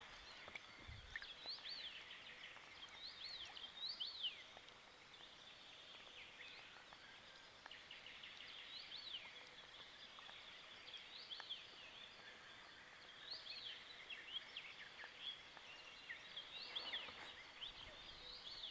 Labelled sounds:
Common Rosefinch (Carpodacus erythrinus)